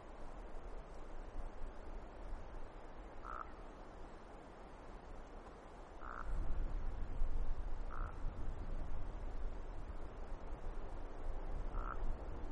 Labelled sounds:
Northern Raven (Corvus corax)
- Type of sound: call